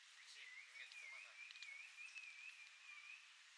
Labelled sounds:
Rufous-browed Peppershrike (Cyclarhis gujanensis)
- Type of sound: call
- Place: Colosó, Sucre, Colombia
- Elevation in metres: 120
- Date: 2016-12-04 10:50
- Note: Original recording amplified and filtered. Habitat was ecotone between riparian forest fragment and pasture